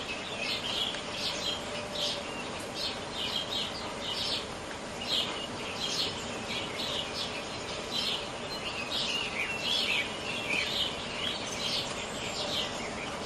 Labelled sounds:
Song Thrush (Turdus philomelos)
- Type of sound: song